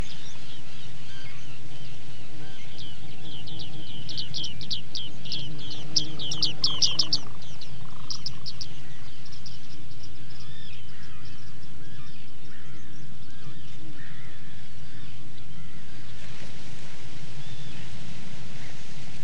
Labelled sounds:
Bearded Reedling (Panurus biarmicus)
- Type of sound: flight call
- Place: Carne, Wexford, County Wexford, Ireland
- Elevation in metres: 0
- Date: 2022-07-14 07:30